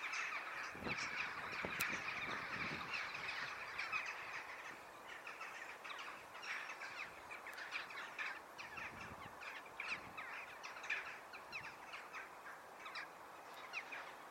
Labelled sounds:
Western Jackdaw (Coloeus monedula)